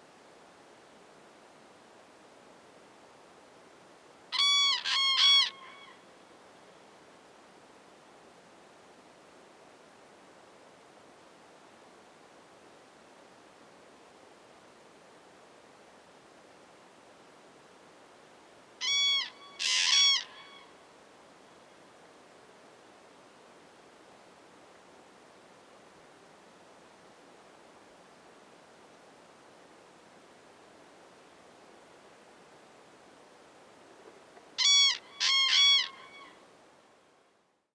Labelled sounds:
Common Crane (Grus grus)
- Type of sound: call